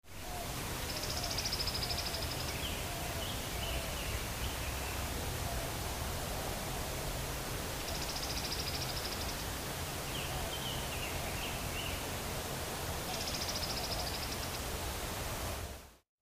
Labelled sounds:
Brown-headed Cowbird (Molothrus ater)
- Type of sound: rattle
- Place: Garner St Pk, Uvalde Co., TX, United States